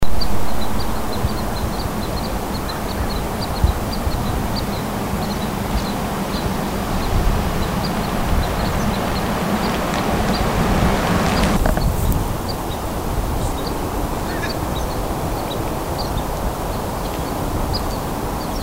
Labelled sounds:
Pygmy Nuthatch (Sitta pygmaea)
- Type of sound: call
- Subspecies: melanotis
- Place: Genesee Park, Denver, Colorado, United States
- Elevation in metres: 1800
- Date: 2010-04-18
- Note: Several birds flying from one pine to the next